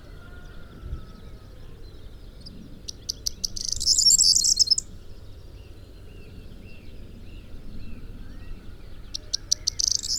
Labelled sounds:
Corn Bunting (Emberiza calandra)
- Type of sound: song